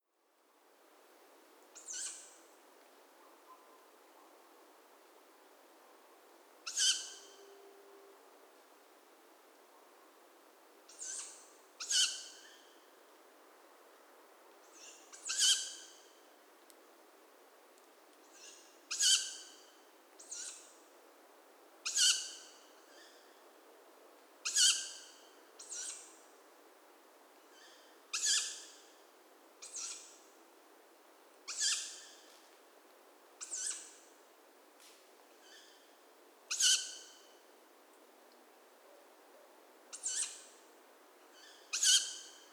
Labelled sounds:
Tawny Owl (Strix aluco)
- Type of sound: begging call
- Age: juvenile
- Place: ROD Browarnik (near Tychy), Tychy, śląskie, Poland
- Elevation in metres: 260
- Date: 2020-06-12 22:55